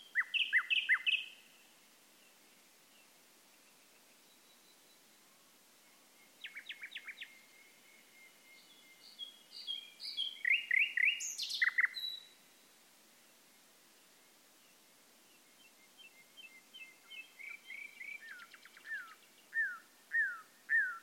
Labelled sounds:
Common Nightingale (Luscinia megarhynchos)
- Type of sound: song